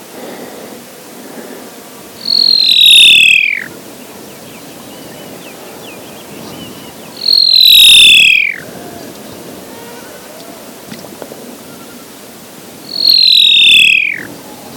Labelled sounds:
African Rock Pipit (Anthus crenatus)